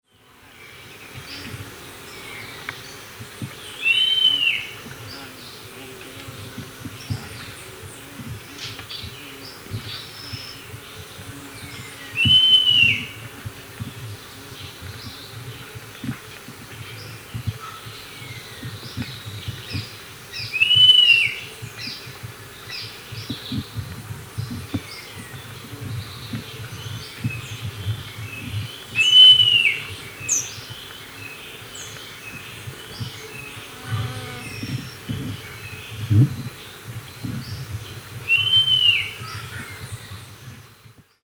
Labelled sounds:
Scaled Fruiteater (Ampelioides tschudii)
- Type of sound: song
- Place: Esmeraldas: Mache-Chindul Hills: Estación Biológica Jatun Sacha Bilsa, Ecuador
- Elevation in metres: 400
- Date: 1997-02-12 08:30